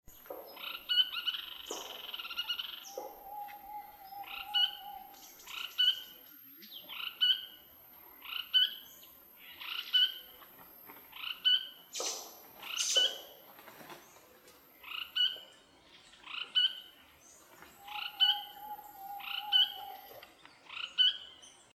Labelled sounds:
Chestnut-throated Spinetail (Synallaxis cherriei)
- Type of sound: call, song
- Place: Carajás National Park - Parauapebas - Pará - Brasíl, Brazil
- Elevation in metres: 240
- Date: 2017-12-03 11:30